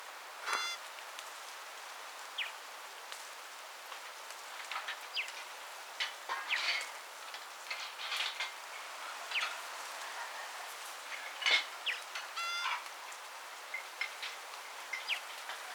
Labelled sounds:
Grey-backed Camaroptera (Camaroptera brevicaudata)
- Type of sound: call
- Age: adult
- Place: Mpala Research Centre Campsite, Laikipia County, Kenya
- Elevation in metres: 1700
- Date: 2022-08-25 17:30